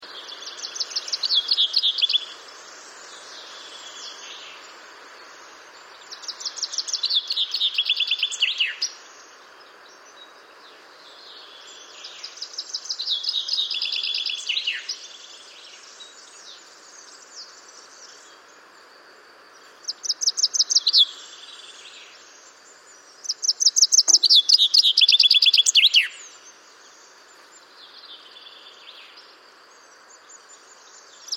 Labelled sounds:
Common Chaffinch (Fringilla coelebs)
- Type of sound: song
- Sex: male
- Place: La Cabanasse, Pyrénées-Orientales, Languedoc-Roussillon, France
- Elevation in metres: 1600
- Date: 2013-06-30 12:35